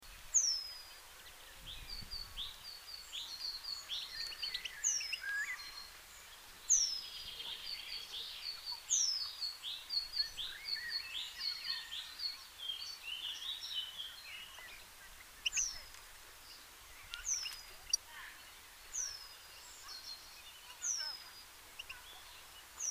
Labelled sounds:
Eurasian Penduline Tit (Remiz pendulinus)
- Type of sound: call male
- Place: Near the Uściewierz Lake, Poland
- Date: 2011-04-24 14:00
- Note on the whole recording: male while feeding far from the nest